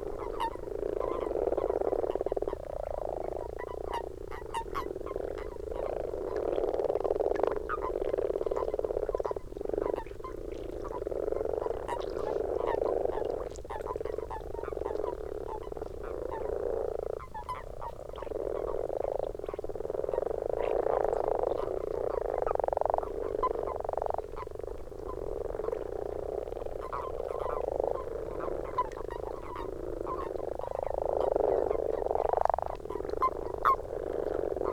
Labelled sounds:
Common Frog (Rana temporaria)
- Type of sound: advertisement call